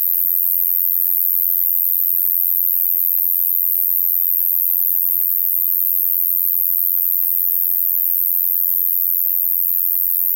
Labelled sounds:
Large Conehead (Ruspolia nitidula)
- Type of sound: calling song